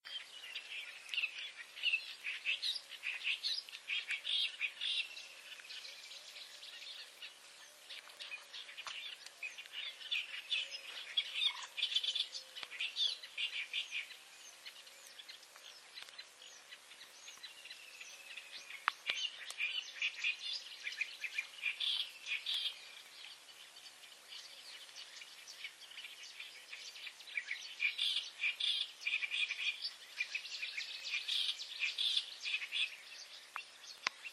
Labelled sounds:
Clamorous Reed Warbler (Acrocephalus stentoreus)
- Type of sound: song
- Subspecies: levantinus
- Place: Hula Valley Nature Preserve, HaZafon, Israel
- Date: 2011-04-19 7:15